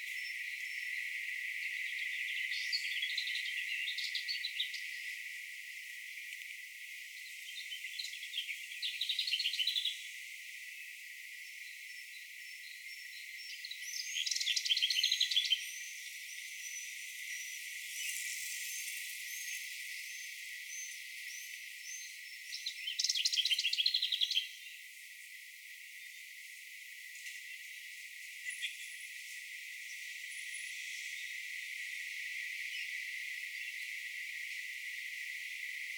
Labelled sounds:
Lesser Whitethroat (Curruca curruca)
- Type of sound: song